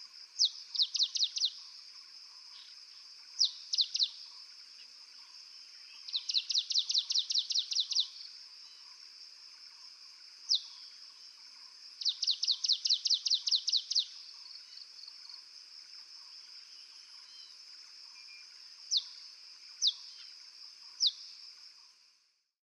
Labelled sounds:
Rufescent Prinia (Prinia rufescens)